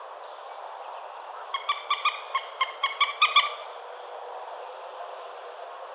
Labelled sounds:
Common Moorhen (Gallinula chloropus)
- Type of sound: nocturnal flight call
- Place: Arrondissement de Compiègne (near Candor), Oise, Hauts-de-France, France
- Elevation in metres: 70
- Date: 2022-05-21 23:30
- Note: Nocmig : enregistreur Zoom H5, micros omnidirectionnels (stéréo), high pass filter 500 Hz Habitat : village, openfields, boisements SNR : 33 dB (ISO/ITU)